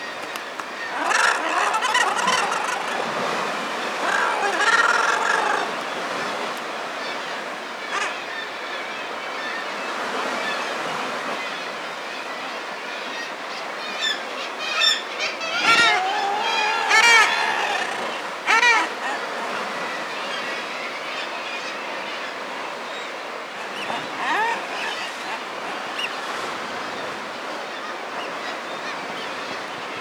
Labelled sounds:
Common Murre (Uria aalge)
- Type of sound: call, song
- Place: Onverdarnes, Iceland
- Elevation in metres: 0
- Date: 2018-07-17 16:00